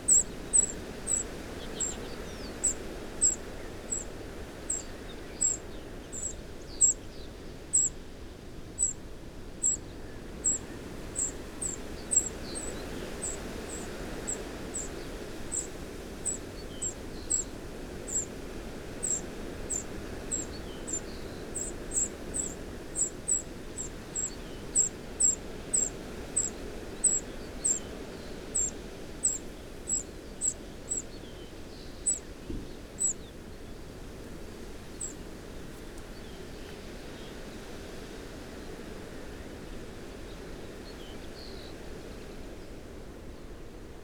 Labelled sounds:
Eurasian Wren (Troglodytes troglodytes)
- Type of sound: call
- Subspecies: troglodytes
- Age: juvenile
- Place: Great Britain (near Helperthorpe), North Yorkshire, England, United Kingdom
- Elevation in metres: 80
- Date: 2017-06-11
- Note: Wren call ... not filtered ... parabolic ... background noise ... recorded early morning